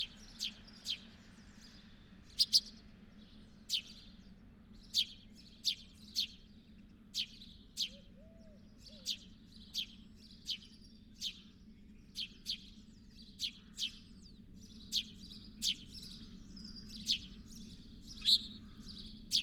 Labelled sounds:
Eurasian Tree Sparrow (Passer montanus)
- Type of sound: call
- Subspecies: montanus
- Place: Ryedale District (near Helperthorpe), North Yorkshire, England, United Kingdom
- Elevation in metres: 80
- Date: 2019-01-19 07:56